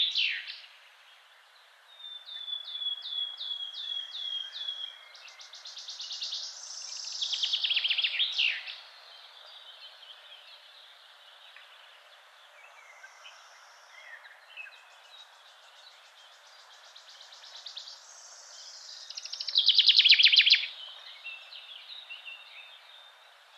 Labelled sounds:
Common Chaffinch (Fringilla coelebs)
- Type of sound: song